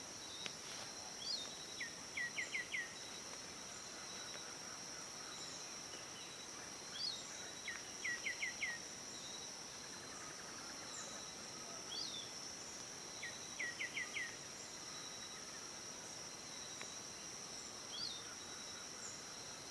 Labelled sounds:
Piratic Flycatcher (Legatus leucophaius)
- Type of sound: song